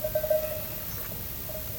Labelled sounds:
Spotted Flycatcher (Muscicapa striata)
- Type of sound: nocturnal flight call
- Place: Sare, Pyrénées-Atlantiques, Nouvelle-Aquitaine, France
- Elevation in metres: 440
- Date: 2021-08-20 03:03